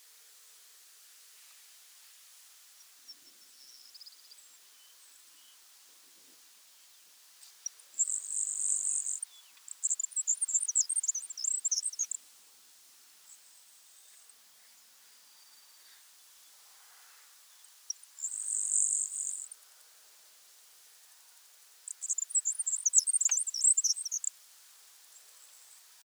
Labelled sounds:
Grasshopper Sparrow (Ammodramus savannarum)
- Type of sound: song